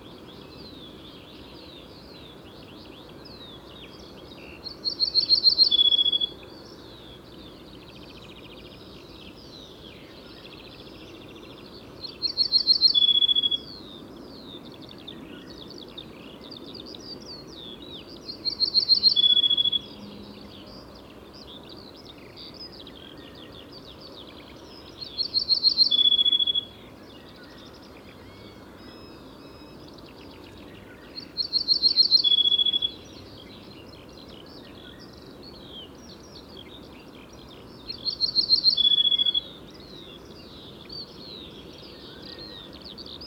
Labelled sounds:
Ortolan Bunting (Emberiza hortulana)
- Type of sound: song